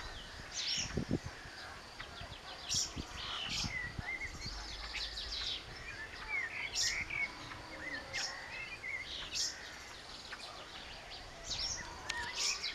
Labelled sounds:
Fieldfare (Turdus pilaris)
- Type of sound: call